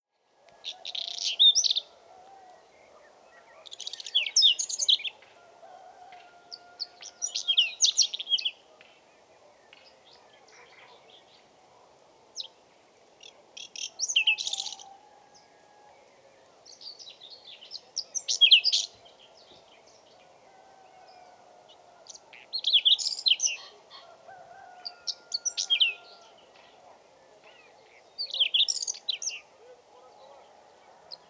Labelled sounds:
Whinchat (Saxicola rubetra)
- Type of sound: song
- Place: Valley of daffodis, Kireshi, Zakarpattia Oblast, Ukraine
- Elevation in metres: 170
- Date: 2023-04-28 14:00
- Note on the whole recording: High-pass filtered. sd702 + pro mini parabolic (aom5024) + vxlr pro